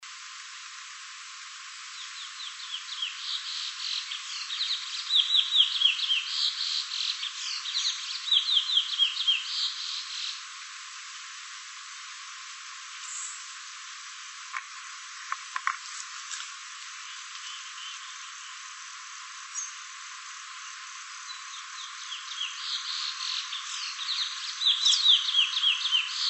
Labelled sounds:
Chestnut-bellied Seed Finch (Sporophila angolensis)
- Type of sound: song
- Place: Mata da Boa Vista, Us. Cachoeira do Meirim, Maceió, Alagoas., Brazil
- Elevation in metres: 40
- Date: 2008-05-22 08:30